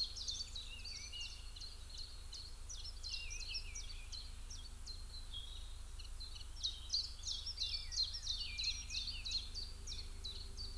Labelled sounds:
Common Chiffchaff (Phylloscopus collybita)
- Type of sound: song